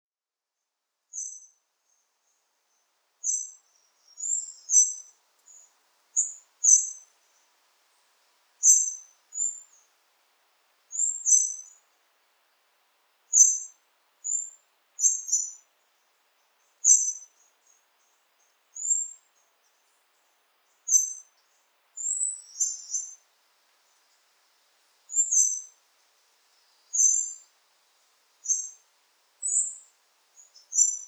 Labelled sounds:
Buff-throated Saltator (Saltator maximus)
- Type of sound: song
- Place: Volcán, Bugaba, Provincia de Chiriquí, Panama
- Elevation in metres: 1400
- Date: 2023-12-08 10:44